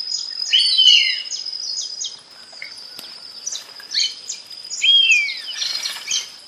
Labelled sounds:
Grey-lined Hawk (Buteo nitidus)
- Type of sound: song
- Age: adult
- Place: Reserva do Setor Sítio de Recreio Caraíbas-Goiânia, Goiás, Brazil
- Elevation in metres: 750
- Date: 2021-02-21 7:30